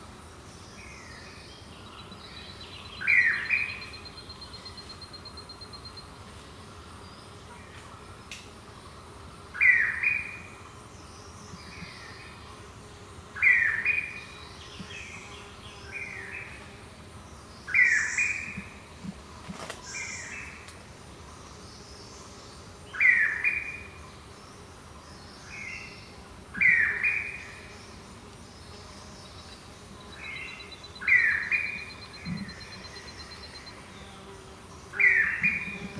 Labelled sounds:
Blue Pitta (Hydrornis cyaneus)
- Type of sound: song
- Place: Gung Ré, Di Linh District, Lam Dong, Vietnam
- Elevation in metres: 1200
- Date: 2024-03-15 09:00